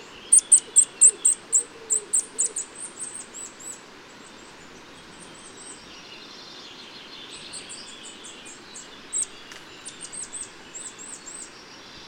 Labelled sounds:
Eurasian Nuthatch (Sitta europaea)
- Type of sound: call